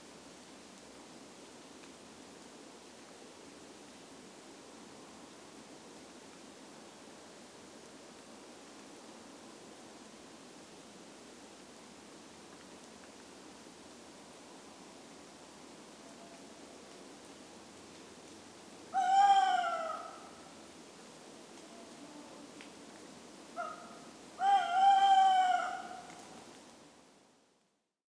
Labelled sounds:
Tawny Owl (Strix aluco)
- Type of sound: song